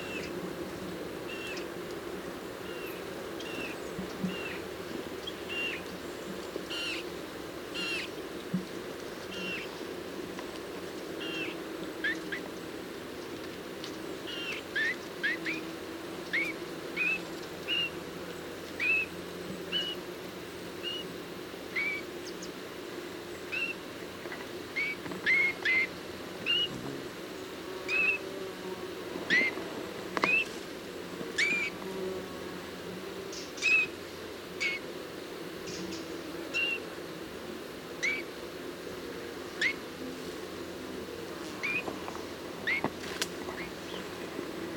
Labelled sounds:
Eurasian Bullfinch (Pyrrhula pyrrhula)
- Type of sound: call